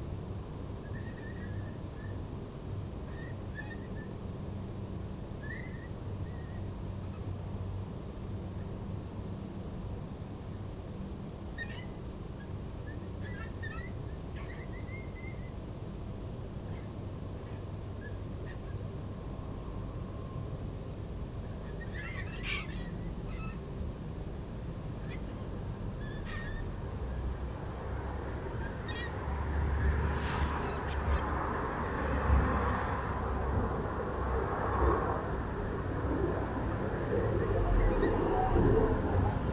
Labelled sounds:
Eurasian Curlew (Numenius arquata)
- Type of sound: nocturnal flight call